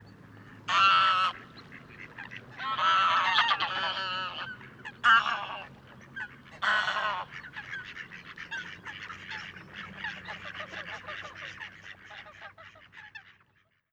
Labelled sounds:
Greylag Goose (Anser anser)
- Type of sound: call
- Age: adult
- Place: Tierra de Campos (near Villafáfila), Zamora, Castile and León, Spain
- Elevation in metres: 700
- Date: 2023-01-02 17:00
- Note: Flock of gooses on an island next to a lagoon. Background: Fulica atra, Anas platyrrhynchos